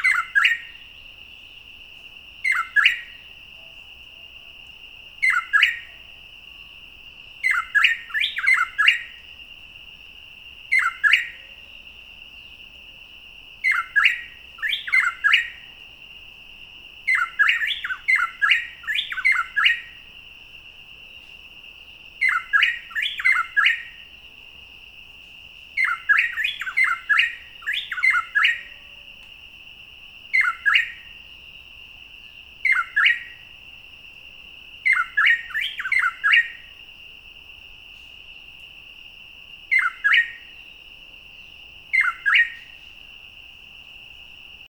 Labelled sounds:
Rosy Thrush-tanager (Rhodinocichla rosea)
- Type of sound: song